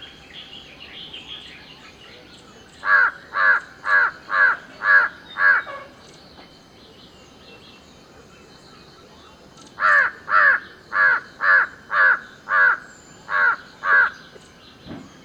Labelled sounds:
Large-billed Crow (Corvus macrorhynchos)
- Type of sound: call